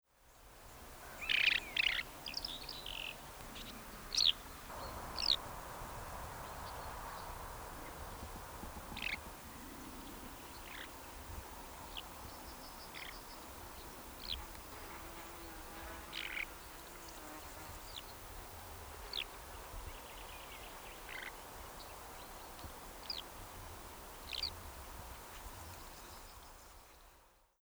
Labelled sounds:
Eurasian Skylark (Alauda arvensis)
- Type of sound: flight call
- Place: Naturpark Stromberg-Heuchelberg, Baden-Württemberg, Germany
- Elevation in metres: 220
- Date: 2015-07-10
- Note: Calls in low flight over farmland. Early evening